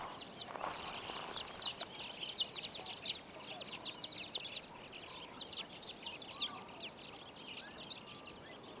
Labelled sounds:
Fischer's Sparrow-Lark (Eremopterix leucopareia)
- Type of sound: call
- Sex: female, male
- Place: Longido, Arusha Region, Tanzania
- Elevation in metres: 1100
- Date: 2019-10-11 16:00